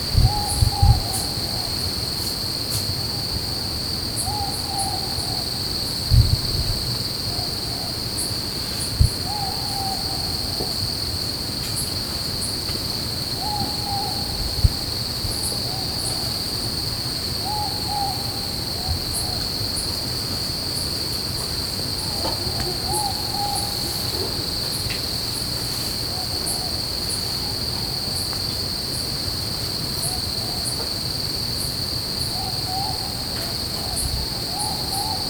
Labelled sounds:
Morepork (Ninox novaeseelandiae)
- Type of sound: call
- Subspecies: undulata
- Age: adult
- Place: Palm Glen, Norfolk Island National Park, Australia
- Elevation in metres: 190
- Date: 2022-11-15 21:00
- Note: Recorded with Zoom H2n digital recorder, in wav format. Owl was called orally by amazing Kath the 'owl whisperer', for an excellent sighting by the Norfolk Island bird week group. A second owl, same species, can be heard in the background, further away